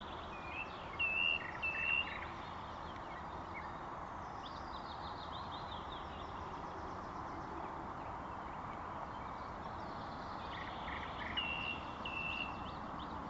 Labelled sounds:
Song Thrush (Turdus philomelos)
- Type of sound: song
- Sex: male
- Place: Cheboksary, gorod Cheboksary, Chuvashia, Russian Federation
- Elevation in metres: 150
- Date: 2013-05-14 07:00
- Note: key phrase subspecies